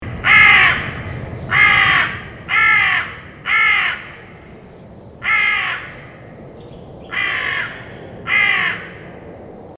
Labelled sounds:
Carrion Crow (Corvus corone)
- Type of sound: call
- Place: Oase, Vogelenzang, Noord-Holland, Netherlands
- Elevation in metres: 0
- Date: 2009-03-16